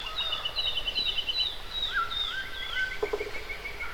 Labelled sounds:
Olivaceous Woodcreeper (Sittasomus griseicapillus)
- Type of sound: song
- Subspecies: amazonus
- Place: Gavilan road, Amazonas, Venezuela
- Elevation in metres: 100
- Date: 1997-03-28 06:30
- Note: ID certainty 100%. (Archiv. tape 58 side A track 5 seq. A)